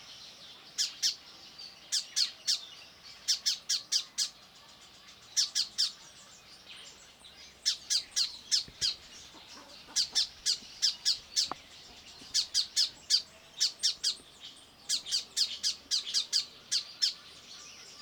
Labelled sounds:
Beautiful Sunbird (Cinnyris pulchellus)
- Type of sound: song